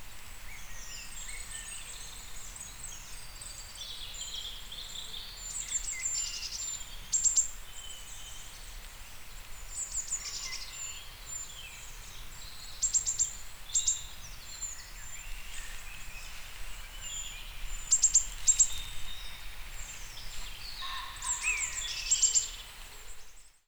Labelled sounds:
Eurasian Blue Tit (Cyanistes caeruleus)
- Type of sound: call